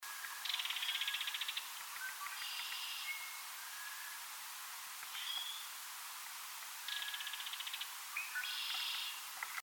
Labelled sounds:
Belted Kingfisher (Megaceryle alcyon)
- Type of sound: call
- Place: Bald Mountain Park, South RA, Oakland County, MI, United States
- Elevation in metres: 280
- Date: 2016-04-12 17:00